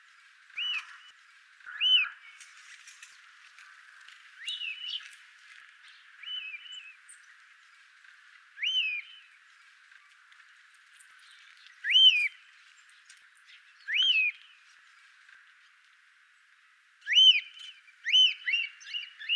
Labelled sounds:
Cockatiel (Nymphicus hollandicus)
- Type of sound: call, flight call
- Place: Magliano in Toscana, Provincia di Grosseto, Toscana, Italy
- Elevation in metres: 90
- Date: 2017-09-18 18:00
- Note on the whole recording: Recording made in a small village. The bird was perched on a big tree in a garden. It called almost continuously. It flew off and I could see (without binocular and relatively far) a bird of a cuckoo size, with a very long and graduated tail, the wing shape was slightly angled recalling a parrot, there was a whitish patch on the wing. The bird was not seen again in the following days